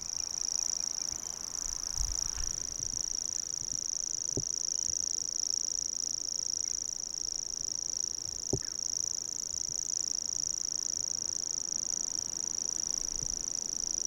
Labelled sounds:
Common Grasshopper Warbler (Locustella naevia)
- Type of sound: song